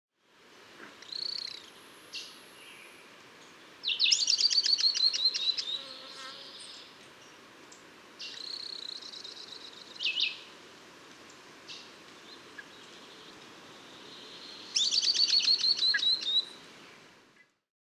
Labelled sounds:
Southern Beardless Tyrannulet (Camptostoma obsoletum)
- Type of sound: call, song
- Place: Calilegua NP, Jujuy, Argentina
- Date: 2013-10-21 08:00